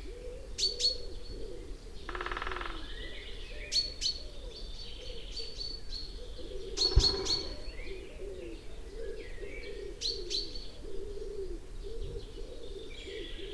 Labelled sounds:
Great Spotted Woodpecker (Dendrocopos major)
- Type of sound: drumming